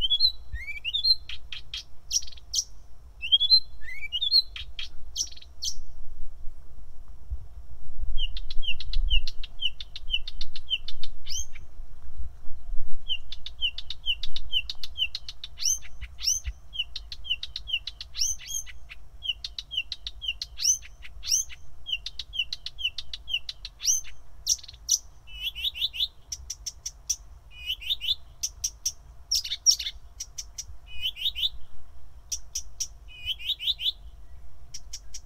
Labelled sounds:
Blyth's Reed Warbler (Acrocephalus dumetorum)